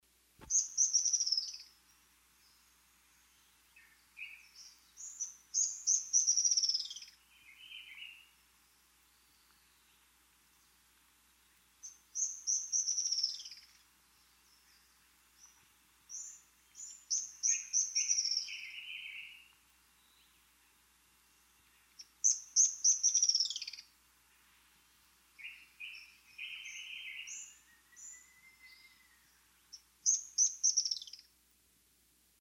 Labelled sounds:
Pallid Spinetail (Cranioleuca pallida)
- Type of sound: song
- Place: Serra do Matozo - Itaguaí - RJ, Brazil
- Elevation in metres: 700
- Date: 2003-10-18 08:30